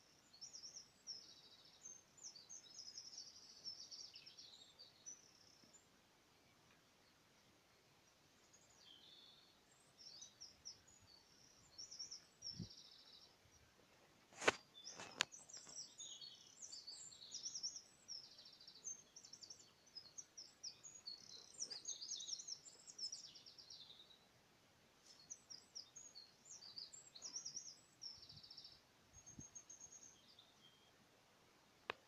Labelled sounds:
Eurasian Wren (Troglodytes troglodytes)
- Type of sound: begging song